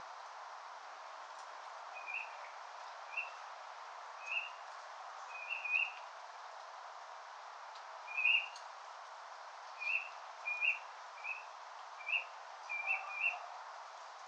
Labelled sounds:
Common Ringed Plover (Charadrius hiaticula)
- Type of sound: flight call, nocturnal flight call
- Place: Amsterdam, Amsterdam, Noord-Holland, Netherlands
- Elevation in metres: 0
- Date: 2023-09-30 04:17